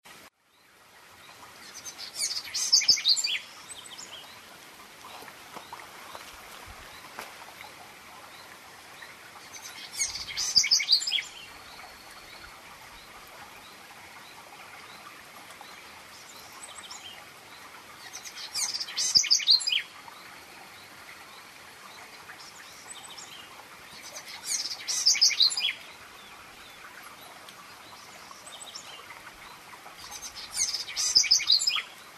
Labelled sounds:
House Wren (Troglodytes aedon)
- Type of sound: song
- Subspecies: albicans
- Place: Carretera Nueva Fátima - Portachuelo, Sozoranga, Loja, Ecuador
- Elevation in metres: 1600
- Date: 2011-08-25 10:00